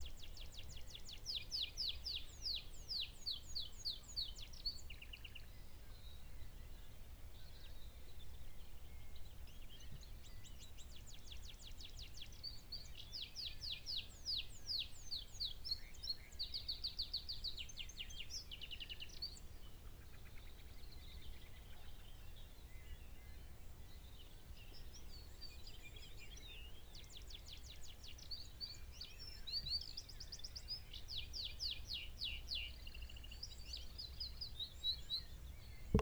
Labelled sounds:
Atlantic Canary (Serinus canaria)
- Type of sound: song
- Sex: male
- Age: adult
- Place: Pedro Miguel, Horta, Azores, Portugal
- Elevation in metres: 400
- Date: 2023-04-16 20:27